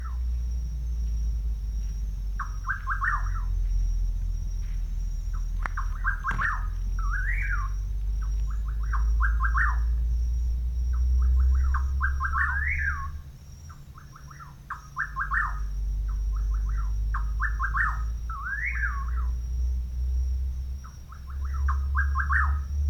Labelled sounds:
Rufous Nightjar (Antrostomus rufus)
- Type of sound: call
- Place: Santa Marta, Magdalena, Colombia
- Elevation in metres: 460
- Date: 2019-01-10 05:30